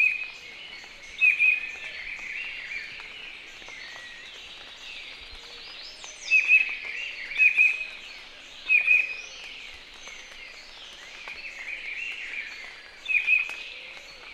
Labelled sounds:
Red-crowned Ant Tanager (Habia rubica)
- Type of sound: song